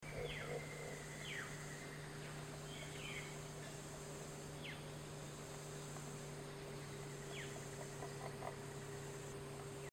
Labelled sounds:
Australian Pelican (Pelecanus conspicillatus)
- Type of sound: call
- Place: Bilambil Heights, New South Wales, Australia
- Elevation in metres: 30
- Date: 2014-12-30 08:00
- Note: A group of birds grunting while perching on an oyster lease